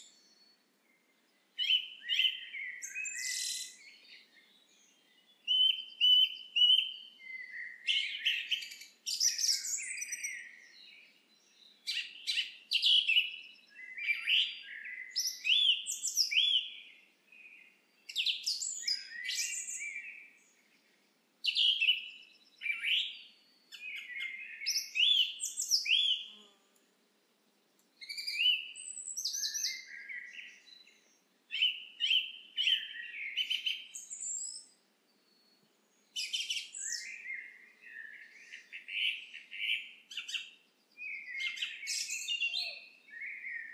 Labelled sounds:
Song Thrush (Turdus philomelos)
- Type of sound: song